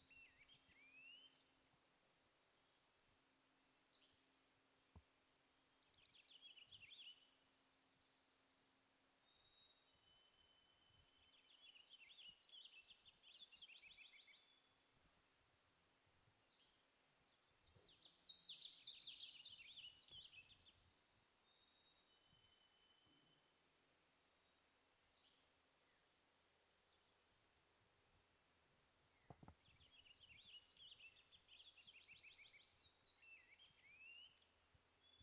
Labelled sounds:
Purple Finch (Haemorhous purpureus)
- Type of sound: song